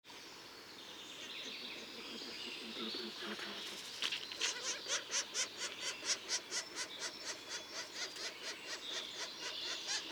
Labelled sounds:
Black Woodpecker (Dryocopus martius)
- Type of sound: begging call, call
- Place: Hulta hage, Tiveden Västergötland, Sweden
- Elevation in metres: 160
- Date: 2014-05-17 00:00